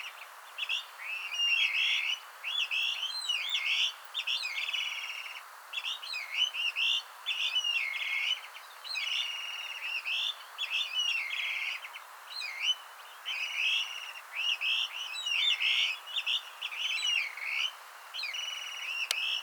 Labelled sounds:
Plumbeous Rail (Pardirallus sanguinolentus)